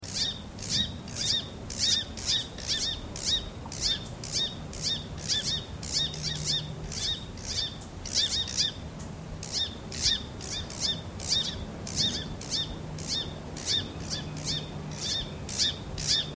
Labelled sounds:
Rufous-browed Wren (Troglodytes rufociliatus)
- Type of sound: call
- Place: Huitepec Ecological Reserve, Chiapas, Mexico
- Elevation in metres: 2480
- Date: 2005-12-19 17:45